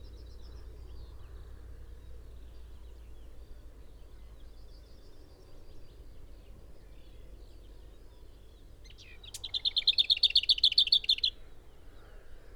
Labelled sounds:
Lesser Whitethroat (Curruca curruca)
- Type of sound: song